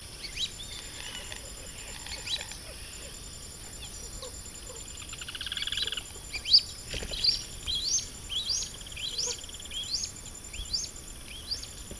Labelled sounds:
Brazilian Teal (Amazonetta brasiliensis)
- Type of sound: call
- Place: Reserva Ecológica de Guapiassu, RJ, Brazil
- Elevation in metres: 30
- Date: 2011-04-12 10:45